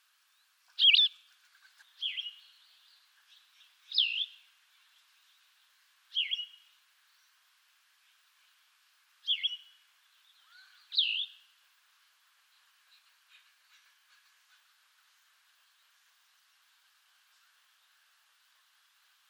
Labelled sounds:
Plumbeous Vireo (Vireo plumbeus)
- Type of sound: song